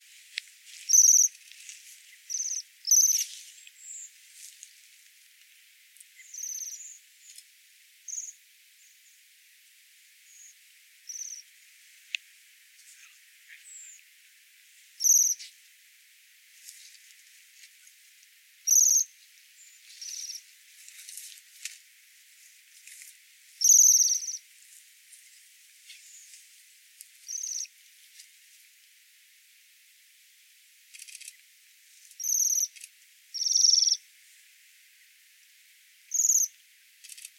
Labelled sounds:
Bohemian Waxwing (Bombycilla garrulus)
- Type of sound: call, flight call
- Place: Oostpunt, Vlieland, Friesland, Netherlands
- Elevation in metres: 10
- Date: 2016-10-21 10:00